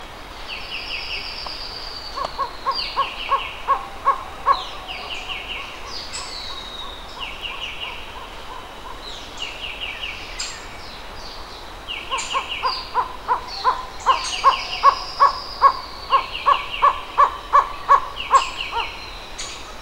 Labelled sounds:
Slaty-tailed Trogon (Trogon massena)
- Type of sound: song
- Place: Bonampak, Chiapas, Mexico
- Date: 2003-04-10 10:45
- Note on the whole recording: ID certainty 100%. (Archiv. tape 165 side A track 12 seq. A)